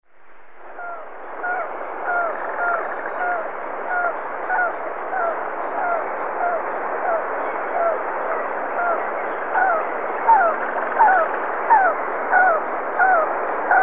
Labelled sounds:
Pearly-breasted Cuckoo (Coccyzus euleri)
- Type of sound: song
- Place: PN Foz de Iguazu, Parana, Brazil
- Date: 1993-11-12